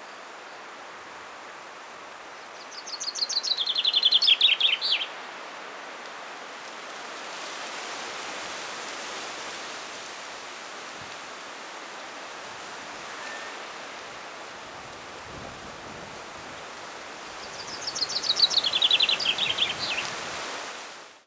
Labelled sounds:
Common Chaffinch (Fringilla coelebs)
- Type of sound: song